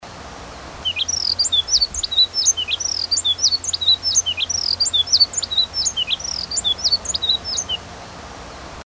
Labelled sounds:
Timberline Wren (Thryorchilus browni)
- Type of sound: song
- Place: Cerro de la Muerte, Talamanca Range, Costa Rica
- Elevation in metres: 3000
- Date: 2012-07-01
- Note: moving through stunted growth at the edge of a mossy clearing, in responce to playback of XC107258